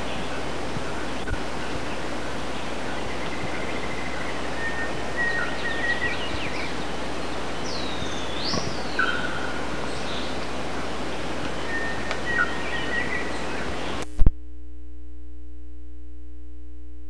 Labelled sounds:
Pheasant Cuckoo (Dromococcyx phasianellus)
- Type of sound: song